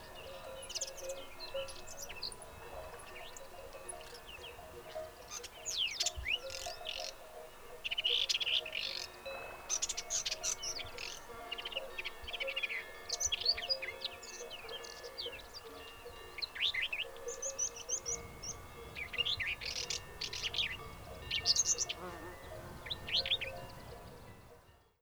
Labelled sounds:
Whinchat (Saxicola rubetra)
- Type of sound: song